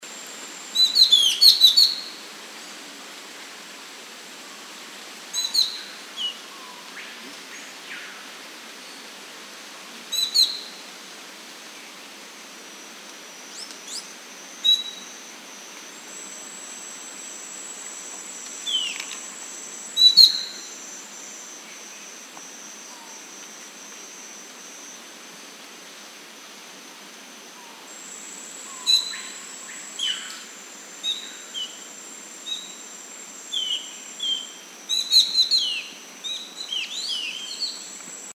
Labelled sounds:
Red-billed Pied Tanager (Lamprospiza melanoleuca)
- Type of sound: call
- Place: Serra dos Carajás, PA, Brazil
- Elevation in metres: 670
- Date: 2006-01-22 13:00